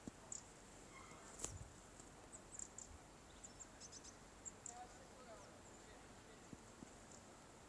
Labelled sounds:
Eurasian Wren (Troglodytes troglodytes)
- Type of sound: call
- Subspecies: troglodytes
- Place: Katowice Voivodeship (near Katowice), Katowice, Województwo Śląskie, Poland
- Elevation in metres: 280
- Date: 2023-12-04 11:35
- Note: Cold, sunny day, 30cm snow cover